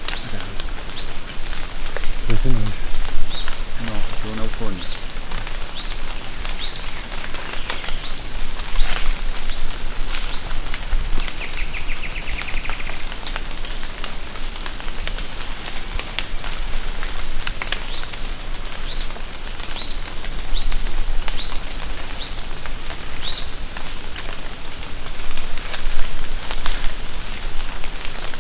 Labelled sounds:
Orange-eyed Flatbill (Tolmomyias traylori)